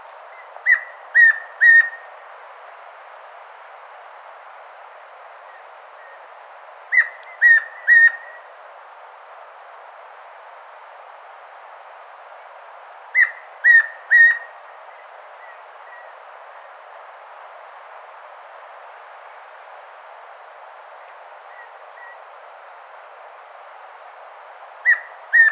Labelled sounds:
Tawny Antpitta (Grallaria quitensis)
- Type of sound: song
- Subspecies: quitensis
- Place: Provincia de Napo, Ecuador
- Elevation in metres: 3600
- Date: 2017-09-12 16:00